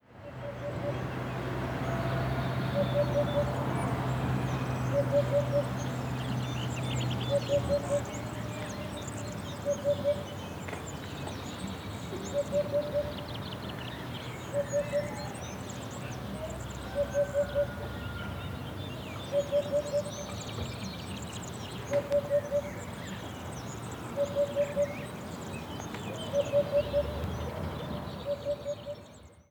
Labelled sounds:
Eurasian Hoopoe (Upupa epops)
- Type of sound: song
- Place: Hochdorf / Enz, Baden-Württemberg, Germany
- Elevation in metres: 360
- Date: 2019-05-27 08:30
- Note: Eurasian Hoopoe is a rare vagrant in my area. When I first heard these sounds, I thought it was one of my neighbour's exotic frogs funnily sounding pretty much like a Hoopoe. Until one early morning, when the songster performed right on my rooftop - this was loud! Even my dog, notoriously uninterested in all kind of birdsong, raised her head in disgust. The Hoopoe seemingly enjoyed living in our village, I heard him singing over a period of nearly two months. He even made it into our local newspaper. Sadly, his passionate singing couldn't convince a female of spending the summer in the village. High-pass filter 75 Hz 48 dB, 400 Hz 6 dB